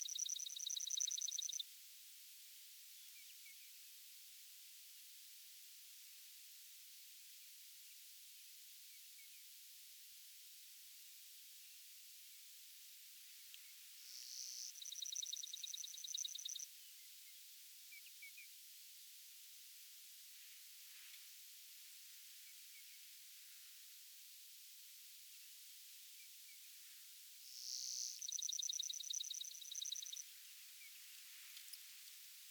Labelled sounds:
Brewer's Sparrow (Spizella breweri)
- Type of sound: song
- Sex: male
- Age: adult
- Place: Criterion Ranch, BLM, Wasco County, Oregon, United States
- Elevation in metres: 950
- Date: 2021-05-22 11:13